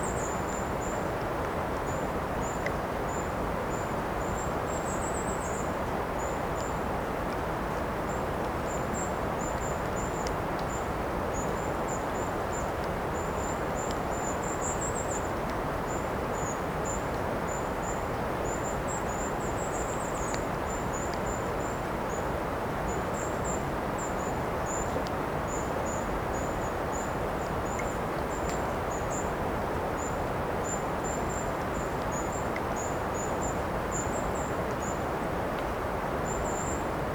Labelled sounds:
Goldcrest (Regulus regulus)
- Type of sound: flight call